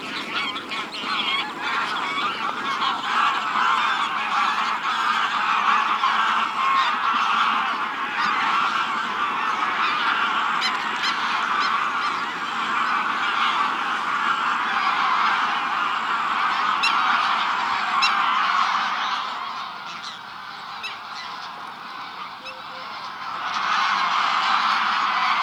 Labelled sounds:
Greylag Goose (Anser anser)
- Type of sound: call, flight call
- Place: Jurilovca, Jurilovca, Tulcea, Romania
- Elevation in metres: 0
- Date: 2023-07-03 10:50
- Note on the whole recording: Small liman with extensive reed beds. Flock of ca. 300 birds taking off. No edit